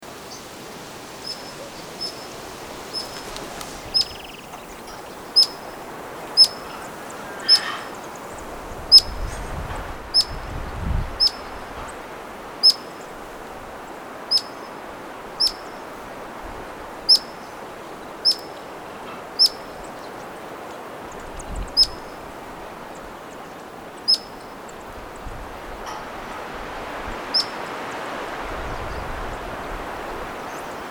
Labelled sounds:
Giant Hummingbird (Patagona gigas)
- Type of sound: call
- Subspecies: peruviana
- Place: Calama (near Caspana), El Loa, Región de Antofagasta, Chile
- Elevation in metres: 3200
- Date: 2015-09-26 13:00